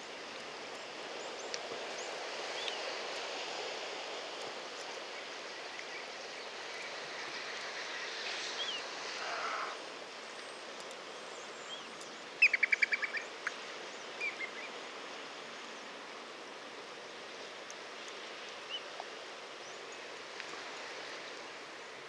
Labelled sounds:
Little Ringed Plover (Charadrius dubius)
- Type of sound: flight call